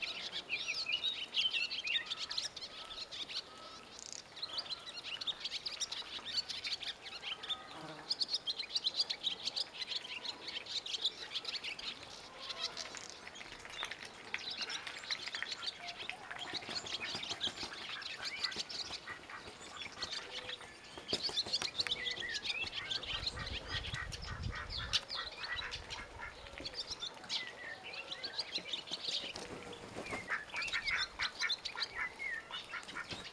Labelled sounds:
Barn Swallow (Hirundo rustica)
- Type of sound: song